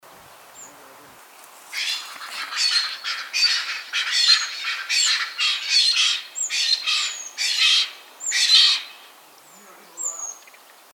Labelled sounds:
Jackson's Spurfowl (Pternistis jacksoni)
- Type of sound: song
- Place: Aberdare National Park Mutubio Gate, Nyeri County, Kenya
- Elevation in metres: 3200
- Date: 2018-11-28 09:35
- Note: The song was given very intermittently, with at least 3-5 minutes between each vocalisation